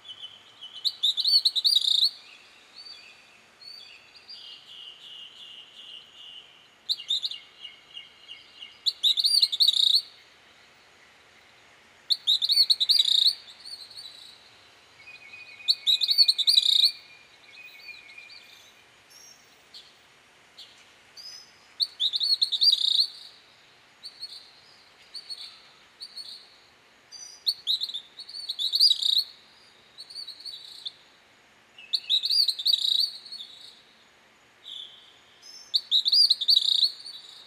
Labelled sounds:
Grey Kingbird (Tyrannus dominicensis)
- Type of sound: dawn song